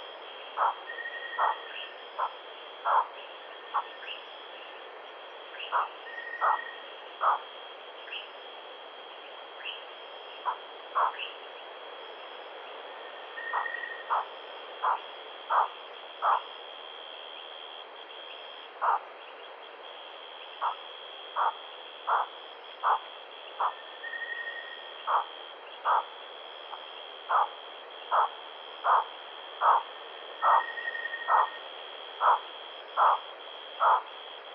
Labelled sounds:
Cebu Hawk-Owl (Ninox rumseyi)
- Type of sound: call